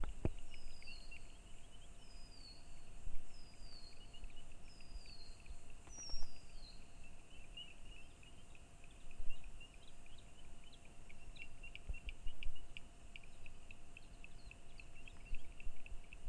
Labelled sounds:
Band-winged Nightjar (Systellura longirostris)
- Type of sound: song
- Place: Jardín, Antioquia, Colombia
- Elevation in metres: 1800
- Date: 2017-04-04 18:30